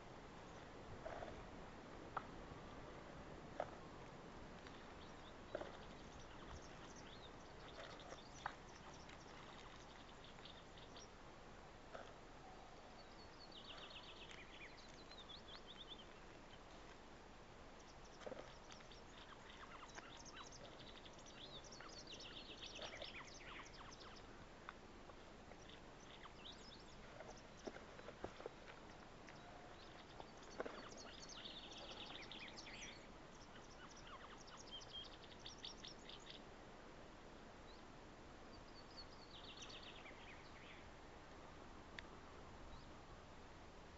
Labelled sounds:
White Wagtail (Motacilla alba)
- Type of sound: song